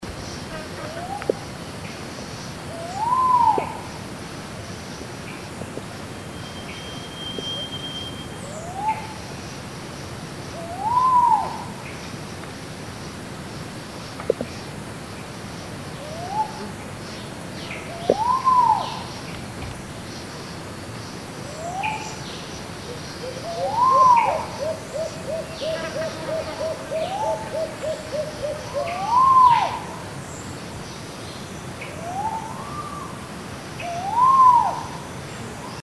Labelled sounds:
Crested Cuckoo-Dove (Reinwardtoena crassirostris)
- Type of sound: song
- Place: Baranaigasi Ridge, Makira, Solomon Islands
- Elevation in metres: 900
- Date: 2006-11-30 09:10
- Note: Not seen. Tape ref. A 188-191, 193-197